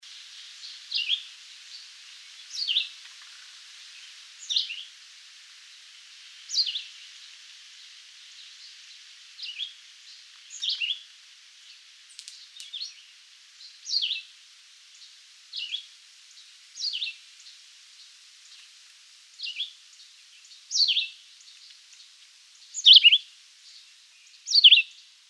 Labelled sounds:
Philadelphia Vireo (Vireo philadelphicus)
- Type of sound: song
- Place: Luyben Mainline Access Road, Liard Highway, British Columbia, Canada
- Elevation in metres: 500
- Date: 2014-06-15 11:27
- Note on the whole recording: Individual No 1 recorded here today, 2nd recording of it; subcanopy of an aspen grove, 7-8m up; calls at 1:51, very soft, and not annotated, so not proven to be Philadelphia (but I suspect so)